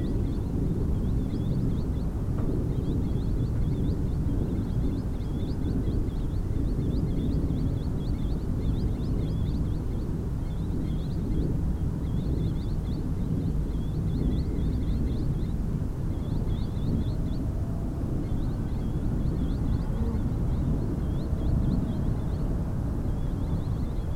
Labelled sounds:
Green Sandpiper (Tringa ochropus)
- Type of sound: nocturnal flight call